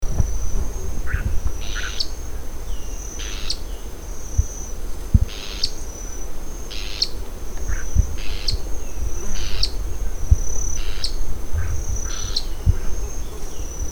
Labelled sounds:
Dusky-tailed Antbird (Drymophila malura)
- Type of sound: song
- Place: Forestal Belga (Cruce Caballero), San Pedro, Misiones, Argentina
- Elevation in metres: 420
- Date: 2019-10-10 10:00
- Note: BLL512-53 "AVES ARGENTINAS/AOP Inventario Fauna"